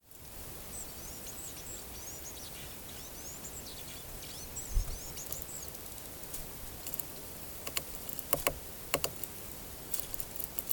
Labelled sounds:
Great Tit (Parus major)
- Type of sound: "extravaganza" song, subsong
- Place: Arrondissement de Saint-Girons (near Arrien-en-Bethmale), Ariège, Occitanie, France
- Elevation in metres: 1000
- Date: 2022-01-15 15:00
- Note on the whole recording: Recorded with an Audiomoth next to sunflower seeds